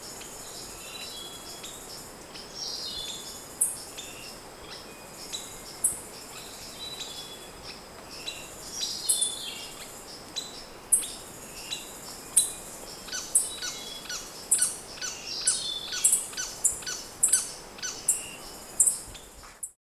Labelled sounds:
Ochre-bellied Flycatcher (Mionectes oleagineus)